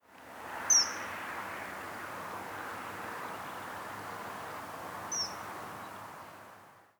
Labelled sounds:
Common Kingfisher (Alcedo atthis)
- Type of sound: flight call
- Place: Gafsa Sud, Gafsa, Tunisia
- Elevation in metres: 150
- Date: 2016-02-11 09:30